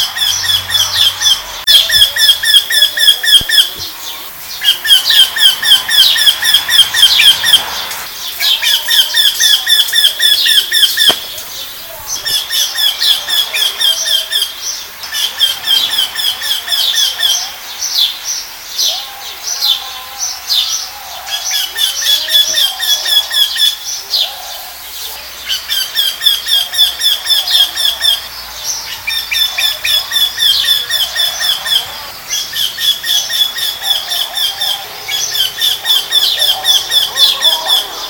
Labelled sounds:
Eurasian Wryneck (Jynx torquilla)
- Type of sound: song